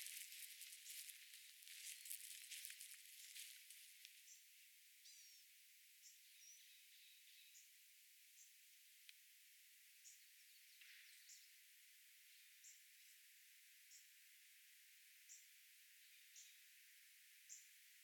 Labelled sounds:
Yellow-throated Warbler (Setophaga dominica)
- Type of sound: song